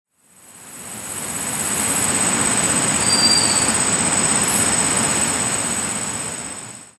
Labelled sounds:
Berlepsch's Tinamou (Crypturellus berlepschi)
- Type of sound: song
- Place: Esmeraldas: right bank Rio Santiago, above Estero Pote 7 km E Playa de Oro, Ecuador
- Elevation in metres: 100
- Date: 1999-10-20 15:10